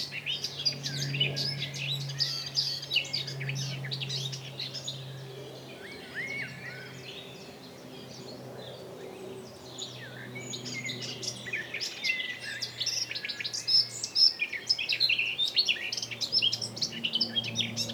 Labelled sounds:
Eurasian Blackcap (Sylvia atricapilla)
- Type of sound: song